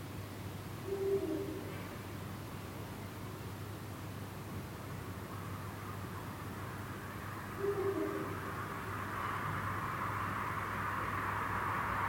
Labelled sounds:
Eurasian Eagle-Owl (Bubo bubo)